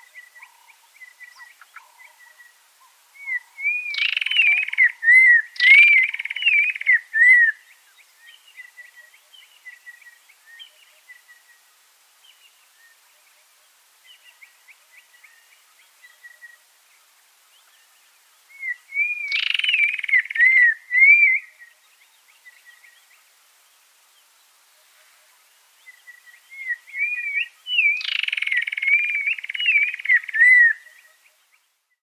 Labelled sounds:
Black-crowned Tchagra (Tchagra senegalus)